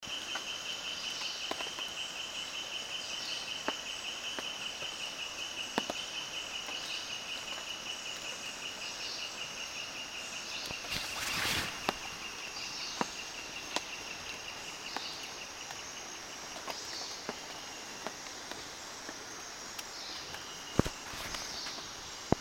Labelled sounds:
Tawny-winged Woodcreeper (Dendrocincla anabatina)
- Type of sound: song
- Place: Gracias a Dios, Honduras
- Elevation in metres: 150
- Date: 2016-03-24 06:30